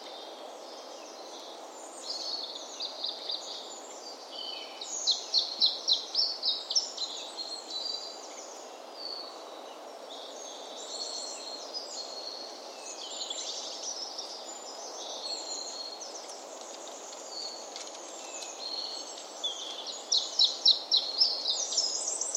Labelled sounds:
Iberian Chiffchaff (Phylloscopus ibericus)